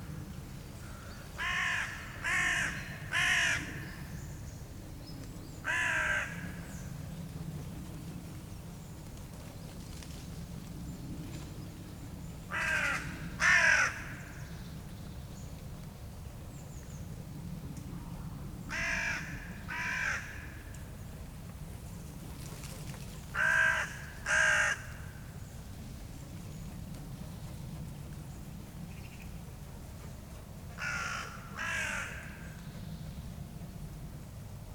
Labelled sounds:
Hooded Crow (Corvus cornix)